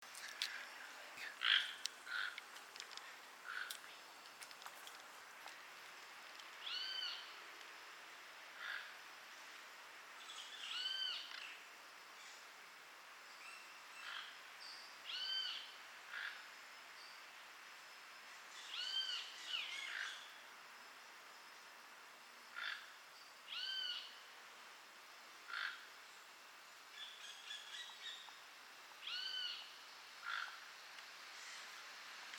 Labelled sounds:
Toco Toucan (Ramphastos toco)
- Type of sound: call
- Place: Coxipo, Cuiabá, Mato Grosso, Brazil
- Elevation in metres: 170
- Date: 2017-04-03 13:30
- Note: Recording filtered, spliced